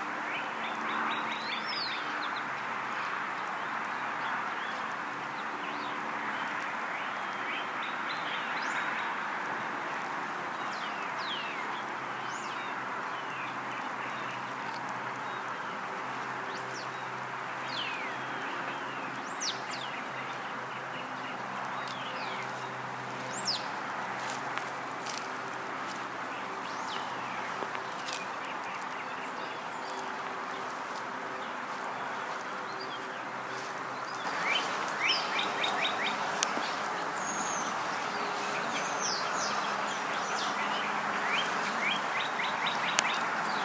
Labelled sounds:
Northern Cardinal (Cardinalis cardinalis)
- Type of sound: song